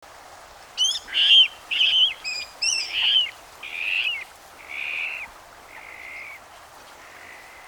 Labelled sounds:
Water Rail (Rallus aquaticus)
- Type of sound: call
- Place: Saintes-Maries-de-la-Mer, Bouches-du-Rhone, Provence-Alpes-Côte d'Azur, France
- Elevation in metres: 0
- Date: 1993-12-14